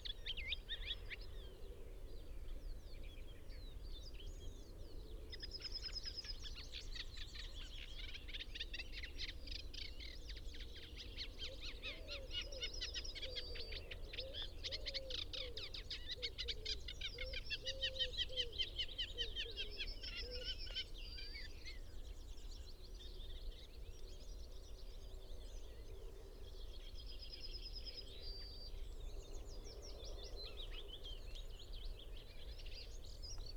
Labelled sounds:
Eurasian Reed Warbler (Acrocephalus scirpaceus)
- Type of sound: song